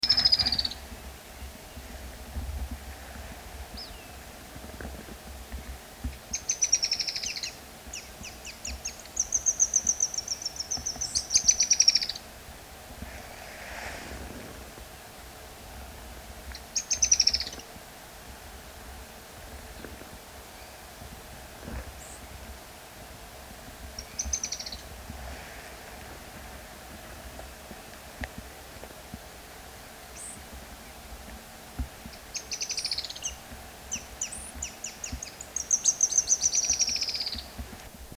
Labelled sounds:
Streak-capped Spinetail (Cranioleuca hellmayri)
- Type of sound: song
- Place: Sierra Nevada de Santa Marta; above San Lorenzo, Colombia